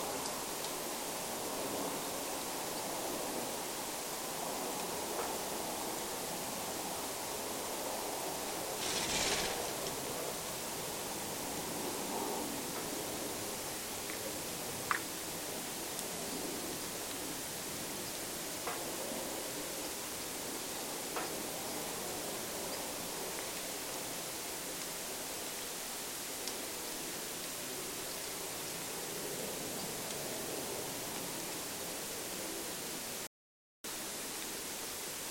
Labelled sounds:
Hazel Grouse (Tetrastes bonasia)
- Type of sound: call
- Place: Norrbäck, Lycksele, Västerbotten, Sweden
- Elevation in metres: 420
- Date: 2019-03-30 17:11
- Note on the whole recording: Tetrastes bonasia hen calls immediately previously heard at this location, but I cannot know that's what's heard in the recording. A bird, presumably the Tetrastes bonasia, flutters around at 00:08.7 and 01:36.6. Faint chattering calls are most clearly heard 01:39.5, 00:16, 00:46 and 01:16. Similar calls are heard in XC411263, and somewhat similar calls are heard at 04:11 in XC465169